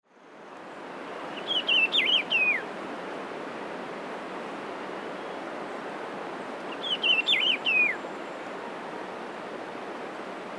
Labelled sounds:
Rufous-browed Peppershrike (Cyclarhis gujanensis)
- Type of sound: song
- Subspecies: virenticeps
- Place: Hoya de Loja - Quebrada El Volcán, Ecuador
- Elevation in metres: 2200
- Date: 2016-07-14 08:30